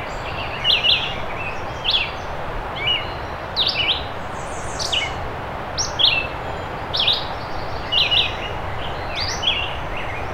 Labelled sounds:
Red-eyed Vireo (Vireo olivaceus)
- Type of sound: song